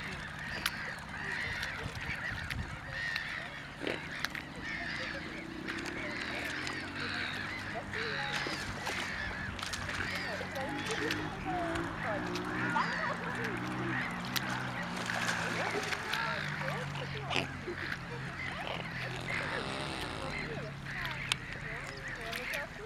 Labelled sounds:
Mute Swan (Cygnus olor)
- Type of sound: call